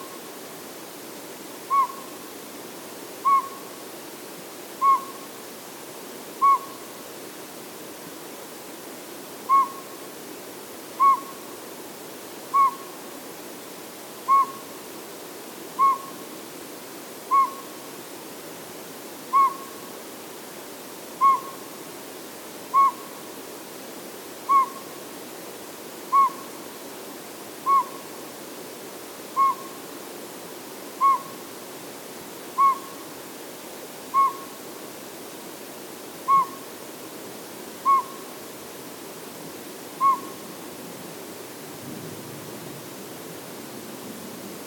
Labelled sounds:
Northern Pygmy Owl (Glaucidium californicum)
- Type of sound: call